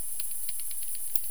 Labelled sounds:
Brown Long-eared Bat (Plecotus auritus)
- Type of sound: social call
- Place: Arrondissement Sint-Niklaas (near Stekene), East Flanders, Flanders, Belgium
- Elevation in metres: 20
- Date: 2023-07-16 23:15